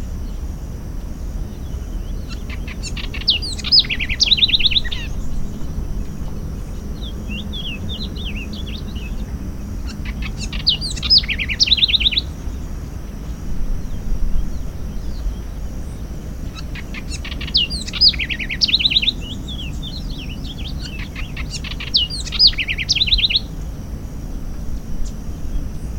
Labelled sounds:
House Wren (Troglodytes aedon)
- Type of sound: song